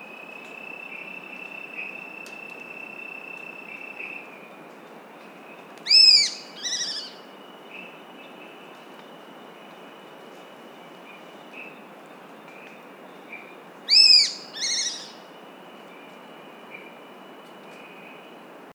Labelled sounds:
Javan Scops Owl (Otus angelinae)